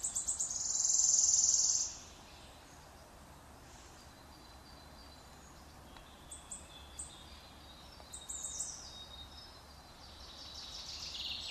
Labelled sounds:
Wood Warbler (Phylloscopus sibilatrix)